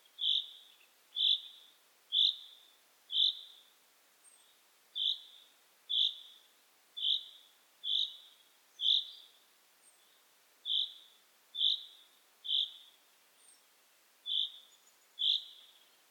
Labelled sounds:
Common Chaffinch (Fringilla coelebs)
- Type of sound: call